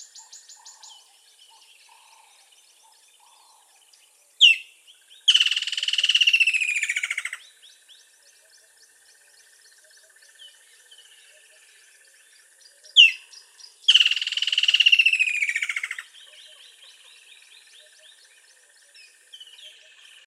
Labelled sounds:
Woodland Kingfisher (Halcyon senegalensis)
- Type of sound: call